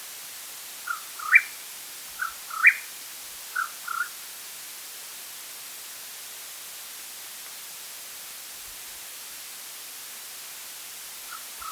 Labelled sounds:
Mexican Whip-poor-will (Antrostomus arizonae)
- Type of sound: song